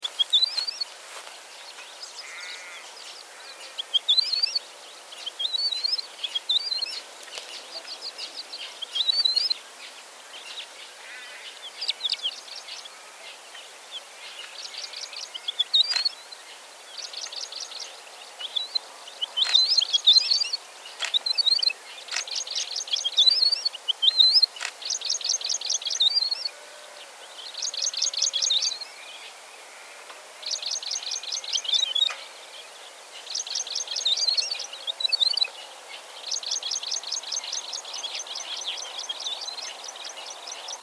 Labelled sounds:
Large-billed Lark (Galerida magnirostris)
- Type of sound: song
- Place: Agulhas Plains, Western Cape, South Africa
- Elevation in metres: 110
- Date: 2018-12-11 05:24